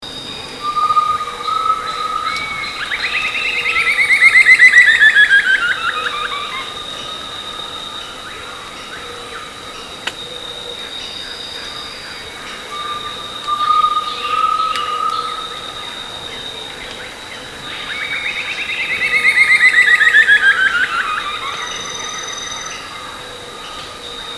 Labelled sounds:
Amazonian Barred Woodcreeper (Dendrocolaptes certhia)
- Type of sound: song
- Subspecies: concolor
- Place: Dekma, Santa Cruz, Bolivia
- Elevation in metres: 220
- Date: 2017-09-08 07:30